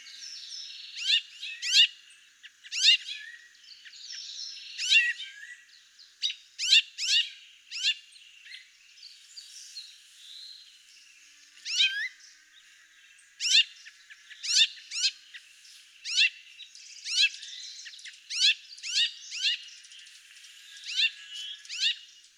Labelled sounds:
White-throated Thrush (Turdus assimilis)
- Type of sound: call